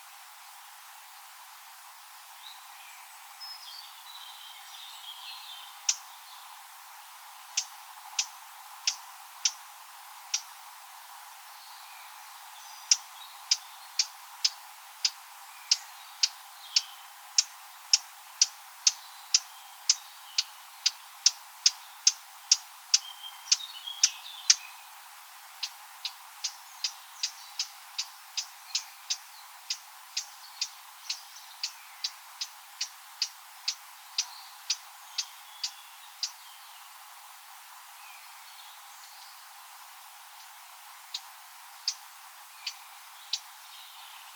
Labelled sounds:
Eurasian Blackcap (Sylvia atricapilla)
- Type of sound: call